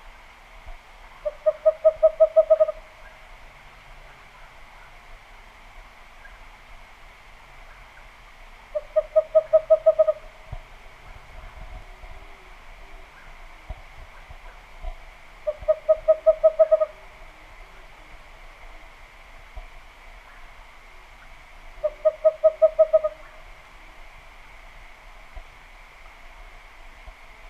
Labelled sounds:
Western Screech Owl (Megascops kennicottii)
- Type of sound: song